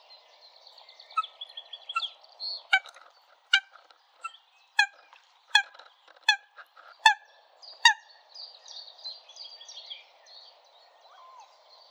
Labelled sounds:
Eurasian Coot (Fulica atra)
- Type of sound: call
- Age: adult
- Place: Tchořovice, Strakonice, Jihočeský kraj, Czech Republic
- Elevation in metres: 460
- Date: 2021-04-25 10:30